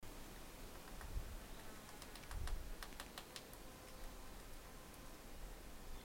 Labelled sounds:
Arabian Woodpecker (Dendrocoptes dorae)
- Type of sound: drumming
- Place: Aseer Province, Saudi Arabia
- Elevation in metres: 2200
- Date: 2014-01-24 14:00
- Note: Feeding in juniper tree